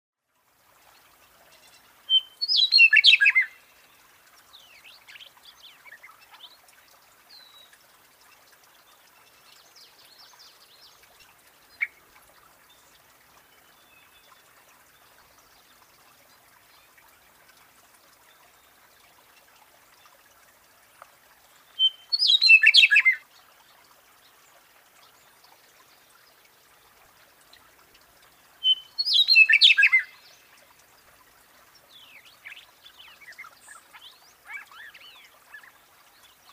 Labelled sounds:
Western Meadowlark (Sturnella neglecta)
- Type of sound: call, song
- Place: Proctor Valley Rd, San Diego County, California, United States
- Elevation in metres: 170
- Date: 2020-03-28 07:42
- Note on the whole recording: includes complex (whisper) song